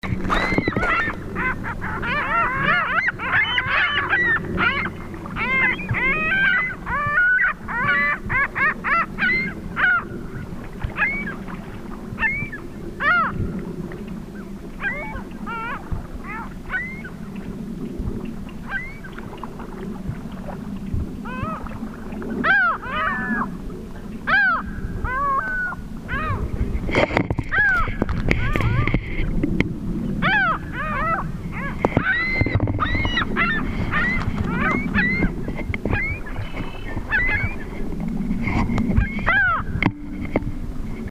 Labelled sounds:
American Herring Gull (Larus smithsonianus)
- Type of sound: call
- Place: University of Wyoming (near Laramie), Albany, Wyoming, United States
- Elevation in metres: 2200
- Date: 2013-05-07 07:30